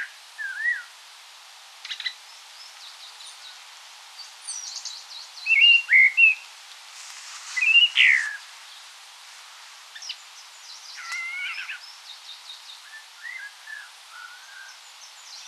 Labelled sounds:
Chinese Thrush (Turdus mupinensis)
- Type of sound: song